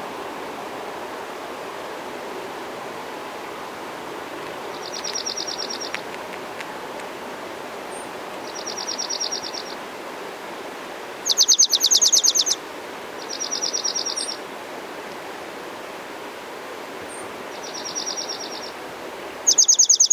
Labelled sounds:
Dark-eyed Junco (Junco hyemalis)
- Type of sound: song